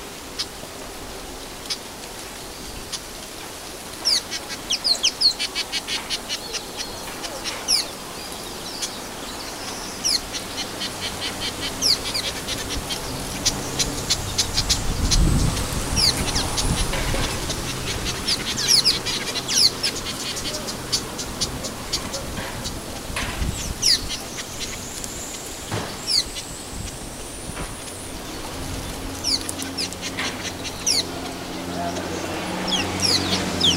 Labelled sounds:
Orange Weaver (Ploceus aurantius)